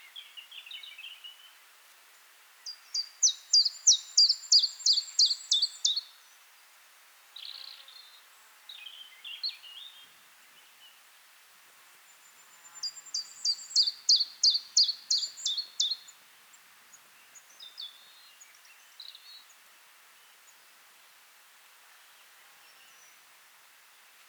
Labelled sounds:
Common Chiffchaff (Phylloscopus collybita)
- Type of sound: song